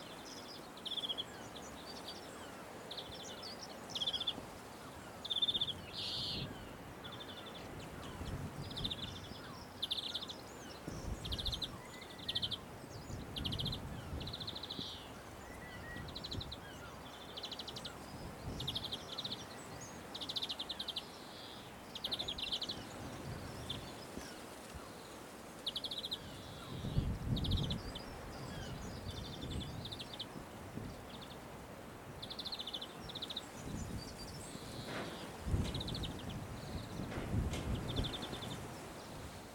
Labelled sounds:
European Greenfinch (Chloris chloris)
- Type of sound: call